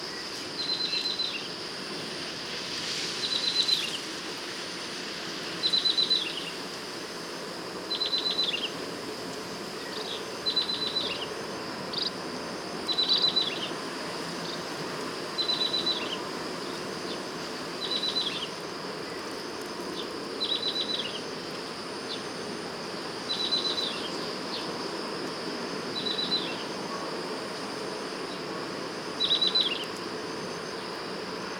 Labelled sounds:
Yellow-bellied Prinia (Prinia flaviventris)
- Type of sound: call
- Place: Jiji Township, Taiwan
- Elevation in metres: 240
- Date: 2020-09-18 08:00